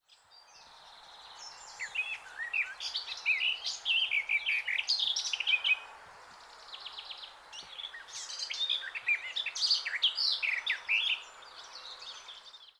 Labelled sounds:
Garden Warbler (Sylvia borin)
- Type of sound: song
- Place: Arrondissement Gent (near Evergem), East Flanders, Flanders, Belgium
- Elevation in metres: 10
- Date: 2022-05-02 07:00